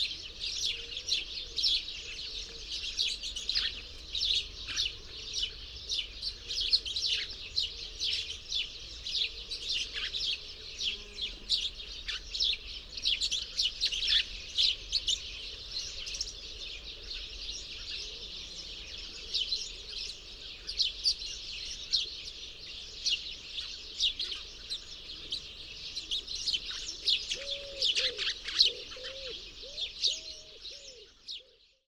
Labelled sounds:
Spanish Sparrow (Passer hispaniolensis)
- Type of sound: call